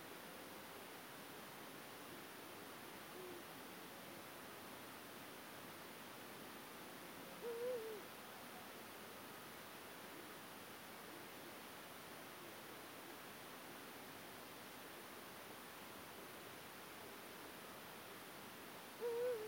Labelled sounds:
Eurasian Eagle-Owl (Bubo bubo)
- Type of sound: song